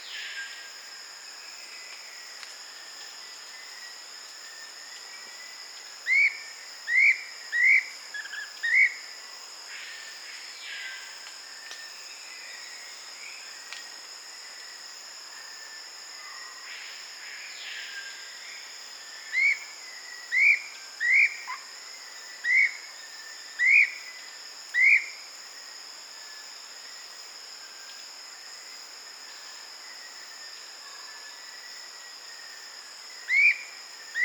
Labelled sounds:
White-fronted Manakin (Lepidothrix serena)
- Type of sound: song